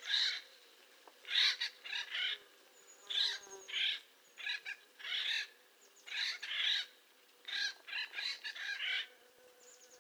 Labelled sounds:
Acorn Woodpecker (Melanerpes formicivorus)
- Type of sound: call